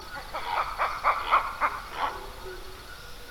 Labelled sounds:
Boat-billed Heron (Cochlearius cochlearius)
- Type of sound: call
- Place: Pantanal, Pixaim area, Mato Grosso, Brazil
- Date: 2005-07-30 05:45
- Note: ID certainty 90%. (Archiv. tape 377 side B track 38 seq. B)